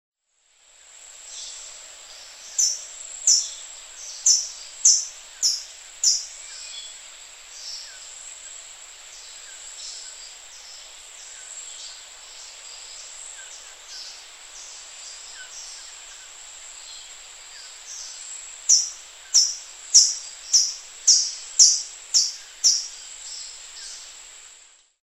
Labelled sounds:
Black-headed Tody-Flycatcher (Todirostrum nigriceps)
- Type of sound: song
- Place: San Juan de Colon, Tachira 200 -, Venezuela
- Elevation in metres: 300
- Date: 1996-12-20 16:00